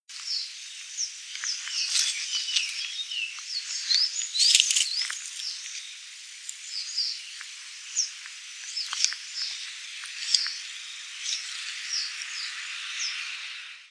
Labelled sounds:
Apricot-breasted Sunbird (Cinnyris buettikoferi)
- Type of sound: call
- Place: Sumba - forest patch km 51, Indonesia
- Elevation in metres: 650
- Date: 2014-09-12 12:00